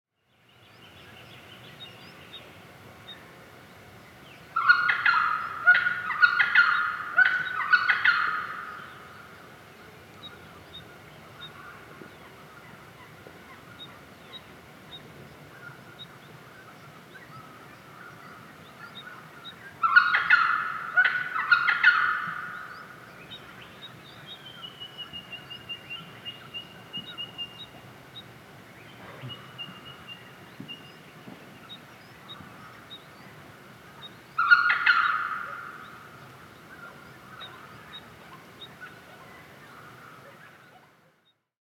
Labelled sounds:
Noisy Friarbird (Philemon corniculatus)
- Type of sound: song
- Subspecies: monachus
- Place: The Pilliga, New South Wales, Australia
- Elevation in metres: 320
- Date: 2020-06-27 16:30